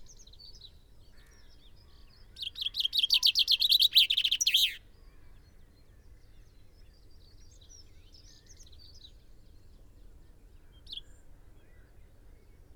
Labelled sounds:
Common Chaffinch (Fringilla coelebs)
- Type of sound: song